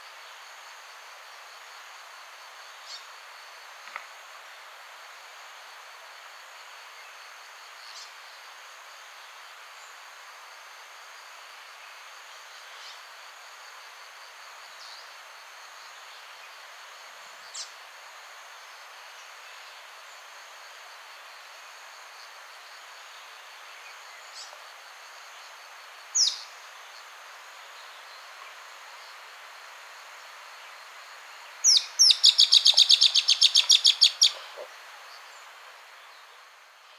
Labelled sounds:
Social Flycatcher (Myiozetetes similis)
- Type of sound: song